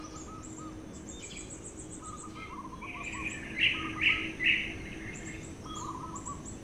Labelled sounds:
Blue-throated Bee-eater (Merops viridis)
- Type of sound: flight call
- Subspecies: viridis
- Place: Stapok area of Batu Kawa, Bahagian Kuching, Sarawak, Malaysia
- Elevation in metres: 20
- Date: 2019-07-14 06:38